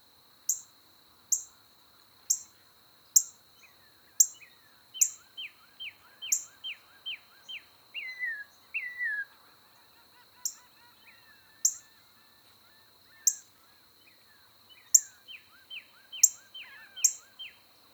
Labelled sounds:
Northern Cardinal (Cardinalis cardinalis)